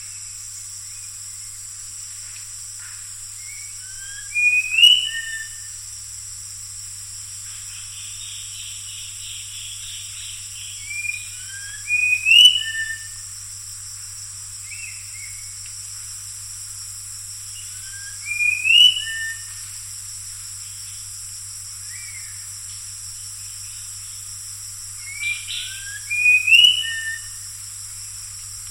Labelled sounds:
Sooty-capped Babbler (Malacopteron affine)
- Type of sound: song
- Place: Lower Kinabatangan River, Sabah, Borneo, Malaysia
- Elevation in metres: 10
- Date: 2015-11-11 10:30